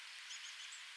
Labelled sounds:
Dusky Thrush (Turdus eunomus)
- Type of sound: call
- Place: Baikal Ringing Station, Tankhoy, Irkutsk, Russian Federation
- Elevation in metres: 440
- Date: 2018-05-17 05:41